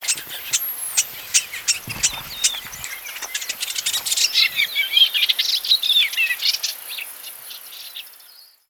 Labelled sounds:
Eastern Olivaceous Warbler (Iduna pallida)
- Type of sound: alarm call
- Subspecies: elaeica
- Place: Menerez Delta, İzmir, Turkey
- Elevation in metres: 0
- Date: 2007-05-21 07:00